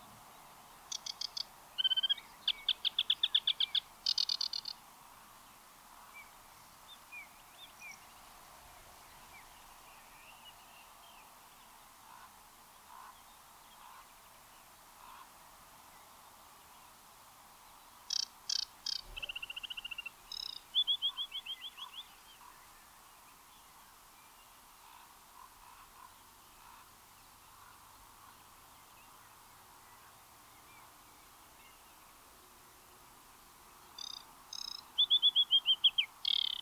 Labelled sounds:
Aquatic Warbler (Acrocephalus paludicola)
- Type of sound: song